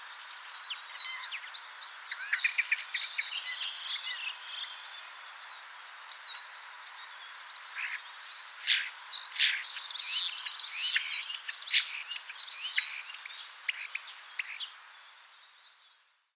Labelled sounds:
Common Starling (Sturnus vulgaris)
- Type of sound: song